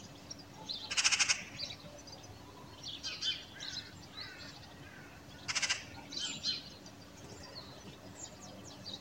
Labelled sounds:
Eurasian Magpie (Pica pica)
- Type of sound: call
- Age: adult
- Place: Andrijevci (near Donji Andrijevci), Općina Donji Andrijevci, Brodsko-posavska županija, Croatia
- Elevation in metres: 90
- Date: 2021-10-23 08:00